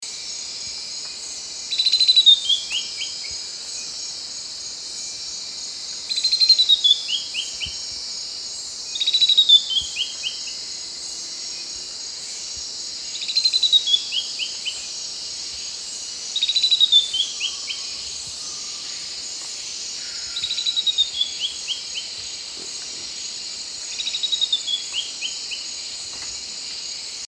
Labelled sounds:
Black-tailed Leaftosser (Sclerurus caudacutus)
- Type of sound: song
- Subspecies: pallidus
- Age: adult
- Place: Rio Javarí, AM. Reserva Natural Palmarí, Brazil
- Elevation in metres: 80
- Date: 2020-09-23 08:00